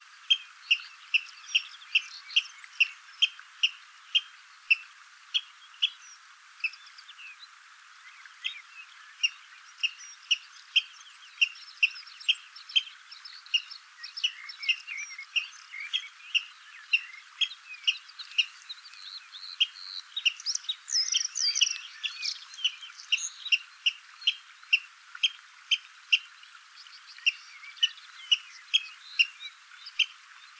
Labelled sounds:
Water Rail (Rallus aquaticus)
- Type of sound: song
- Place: Bentveld, Zandvoort, Noord-Holland, Netherlands
- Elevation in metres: 0
- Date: 2017-03-28 10:00